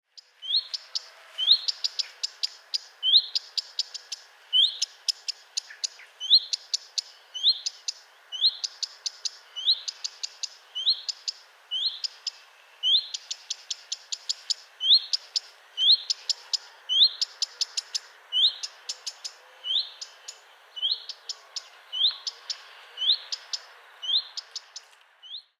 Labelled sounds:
Common Redstart (Phoenicurus phoenicurus)
- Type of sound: alarm call
- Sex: female
- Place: Mława, mławski, mazowieckie, Poland
- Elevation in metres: 130
- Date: 2015-06-06 19:00